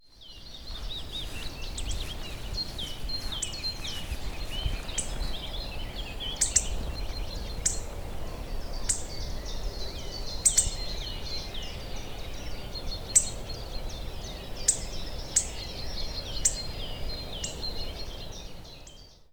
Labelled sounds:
Hawfinch (Coccothraustes coccothraustes)
- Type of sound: flight call
- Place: Polanica-Zdrój, kłodzki, Województwo dolnośląskie, Poland
- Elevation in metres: 380
- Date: 2019-05-01 05:46
- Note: Countryside, ZOOM H1n